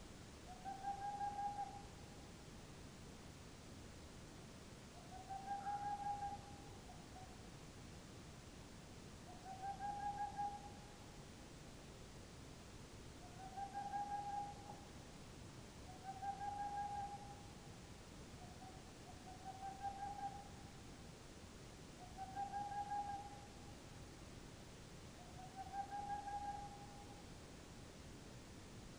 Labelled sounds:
Boreal Owl (Aegolius funereus)
- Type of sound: song